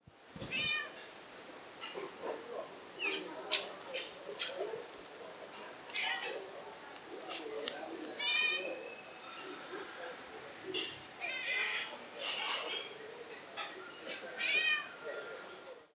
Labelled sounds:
Crested Drongo (Dicrurus forficatus)
- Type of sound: imitation
- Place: Analamazoatra Reserve, Moramanga, Lisitra ny tanàna ny Madagasikara ara-paritàny, Madagascar
- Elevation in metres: 950
- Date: 2018-08-24 12:37
- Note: Mimicry of a Cat near the restaurant at Hotel Feon' ny Ala, Analamazoatra Reserve, Madagascar. Amplifacation Peak -3.0dB, Noise Reduction 12dB, High Pass Filter 300hz 12dB